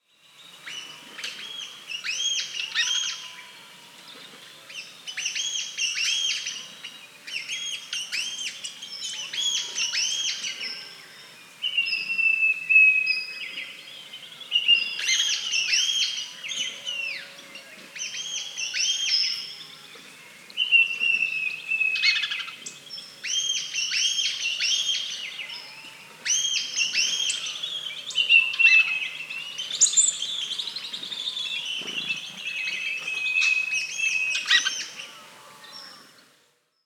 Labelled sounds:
Western Yellow Robin (Eopsaltria griseogularis)
- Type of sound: call, song
- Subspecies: griseogularis
- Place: Tomingley Rd, Dryandra Woodland, Western Australia, Australia
- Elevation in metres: 340
- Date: 2017-07-31 08:00
- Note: Most of the calls here are Western Yellow Robin, but not sure about the chuckling calls which are also found in XC383178